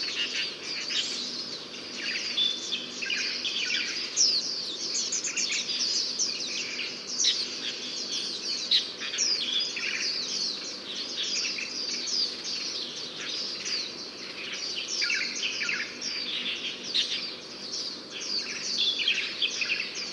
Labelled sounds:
Light-vented Bulbul (Pycnonotus sinensis)